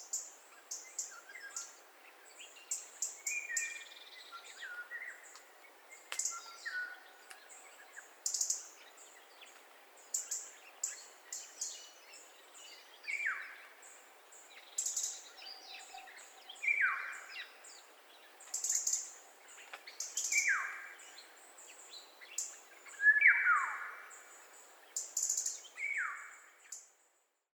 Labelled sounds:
Eurasian Golden Oriole (Oriolus oriolus)